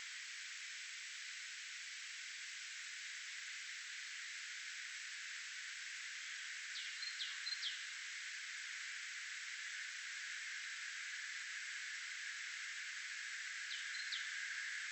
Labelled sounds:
Great Tit (Parus major)
- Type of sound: call